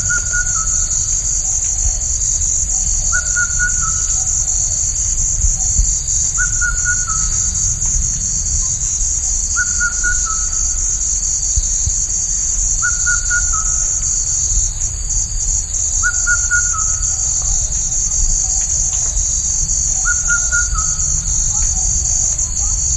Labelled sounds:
Indian Cuckoo (Cuculus micropterus)
- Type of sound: song